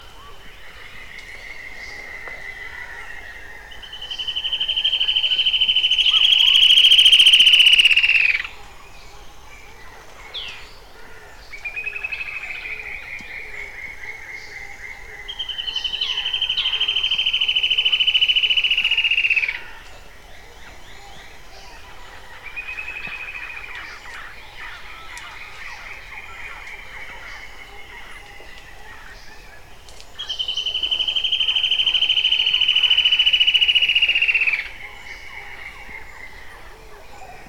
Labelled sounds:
White-browed Antbird (Myrmoborus leucophrys)
- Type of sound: song
- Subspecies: angustirostris
- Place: Lower Rio Caura area, Bolivar, Venezuela
- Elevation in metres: 50
- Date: 1997-03-25 06:15
- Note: ID certainty 100%. (Archiv. tape 57 side B track 2 seq. A)